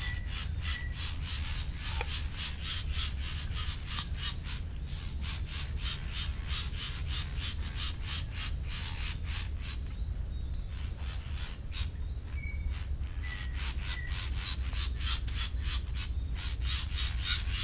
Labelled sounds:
Red-throated Ant Tanager (Habia fuscicauda)